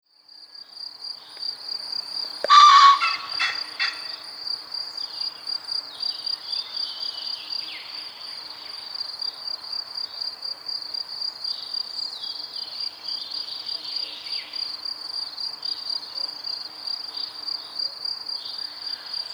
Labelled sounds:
Common Pheasant (Phasianus colchicus)
- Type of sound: song
- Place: Gemeinde Jagerberg, Südoststeiermark, Steiermark, Austria
- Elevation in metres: 320
- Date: 2015-05-08
- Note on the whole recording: Cut out 20 min. between second and third strophe, this bird definitely took its time... Field close to forest edge, morning